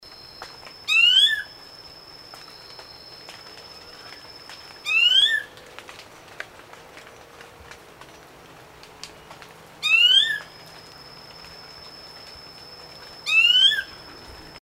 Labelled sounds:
Clay-colored Thrush (Turdus grayi)
- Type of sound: call
- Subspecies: casius
- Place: Hotel Bougainvillea, San Jose, Costa Rica
- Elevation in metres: 1500
- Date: 2012-06-27